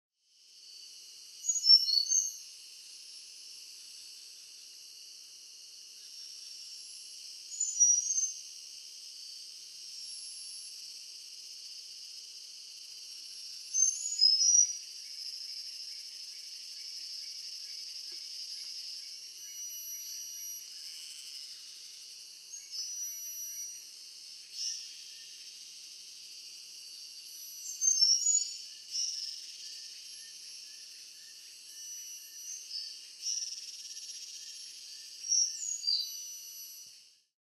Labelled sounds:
Rufous-chested Flycatcher (Ficedula dumetoria)